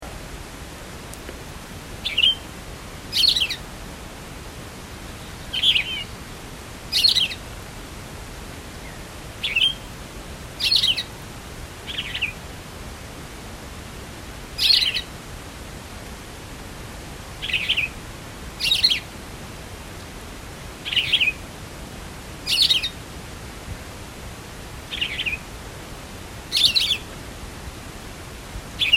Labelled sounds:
Cassin's Finch (Haemorhous cassinii)
- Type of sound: song
- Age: adult
- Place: Savory Spring, Nye County, Nevada, United States
- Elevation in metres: 2300
- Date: 2021-06-14 06:00
- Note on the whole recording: About 15m away in pinyon-juniper forest. Female-type bird but could have been sy male